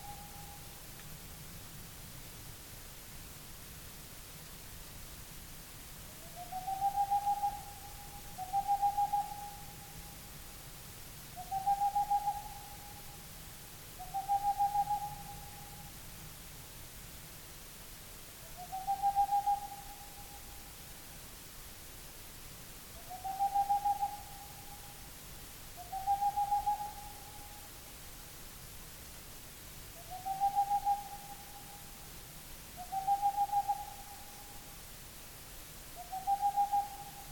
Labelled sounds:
Boreal Owl (Aegolius funereus)
- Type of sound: song